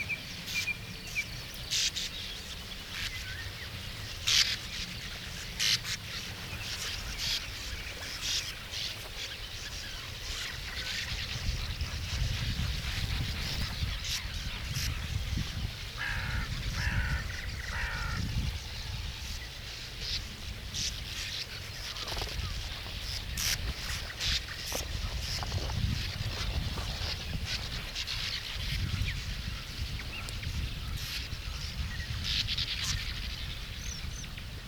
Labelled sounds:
Sand Martin (Riparia riparia)